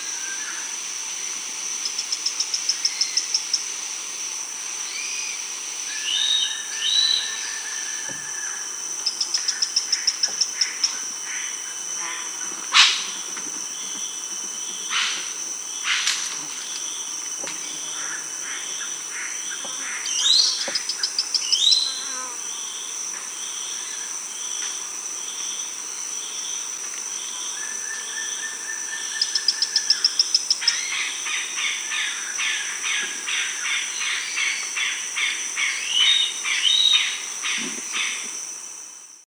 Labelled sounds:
Zimmer's Flatbill (Tolmomyias assimilis)
- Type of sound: Song